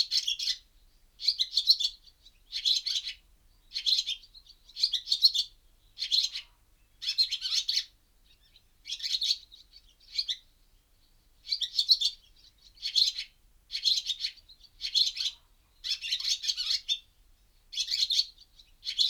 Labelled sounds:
Barn Swallow (Hirundo rustica)
- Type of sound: song
- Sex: male
- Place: Ryedale District (near Helperthorpe), North Yorkshire, England, United Kingdom
- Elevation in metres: 80
- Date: 2011-08-11 05:05